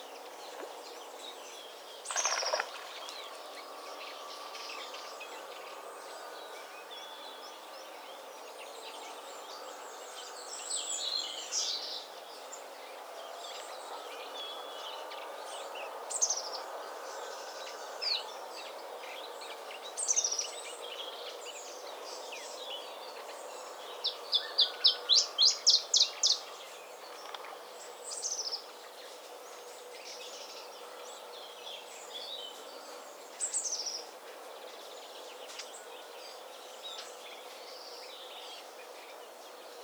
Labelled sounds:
Iberian Chiffchaff (Phylloscopus ibericus)
- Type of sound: song